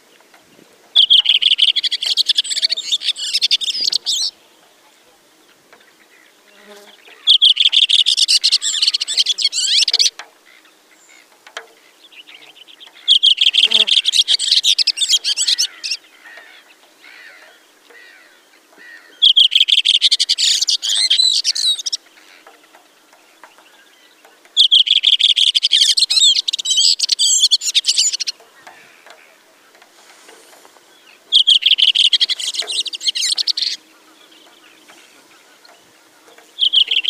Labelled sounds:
Redwing (Turdus iliacus)
- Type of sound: song